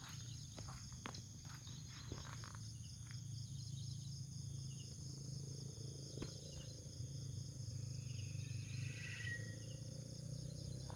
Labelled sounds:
Malayan Black Magpie (Platysmurus leucopterus)